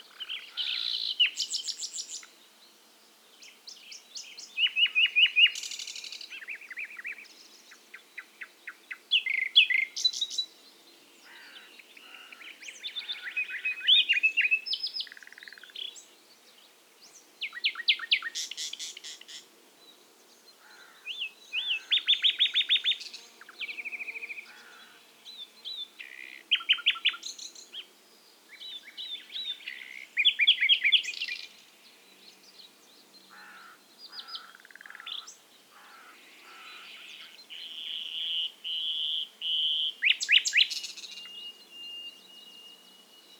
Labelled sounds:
Common Nightingale (Luscinia megarhynchos)
- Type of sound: song